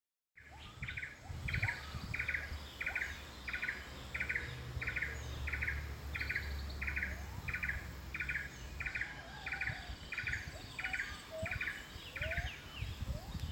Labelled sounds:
Blue-eared Barbet (Psilopogon duvaucelii)
- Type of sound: song
- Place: Sumatra, Kabupaten Lima Puluh Kota, Sumatera Barat, Indonesia
- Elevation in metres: 850
- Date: 2019-07-12 06:30